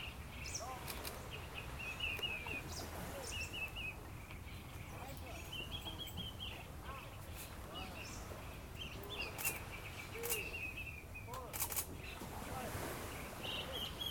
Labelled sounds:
Little Bronze Cuckoo (Chrysococcyx minutillus)
- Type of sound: call